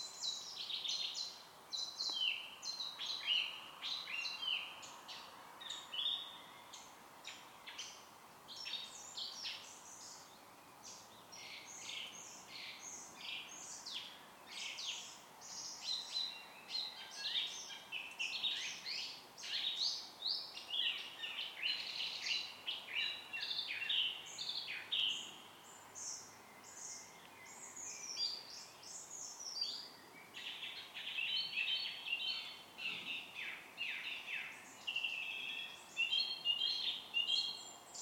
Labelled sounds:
Song Thrush (Turdus philomelos)
- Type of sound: song